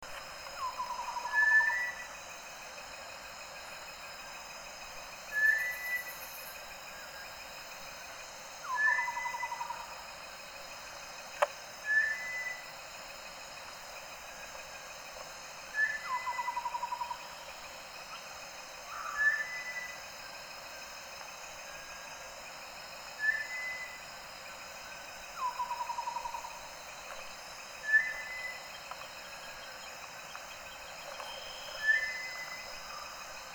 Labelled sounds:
Cinereous Tinamou (Crypturellus cinereus)
- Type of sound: call
- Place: Purus River, Boca do Acre, State of Amazonas, Brazil
- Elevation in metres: 150
- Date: 2016-05-20 06:30
- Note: FCF01665- Fonoteca Casa da Floresta